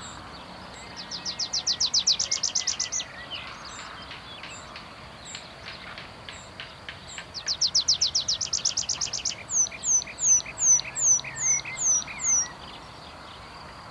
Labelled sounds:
Tree Pipit (Anthus trivialis)
- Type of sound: song